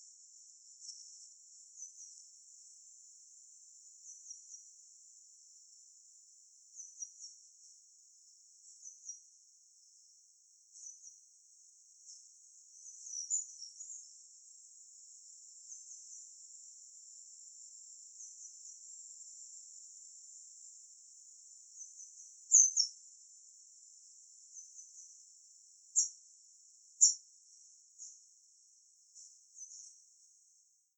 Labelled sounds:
Purple-rumped Sunbird (Leptocoma zeylonica)
- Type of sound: call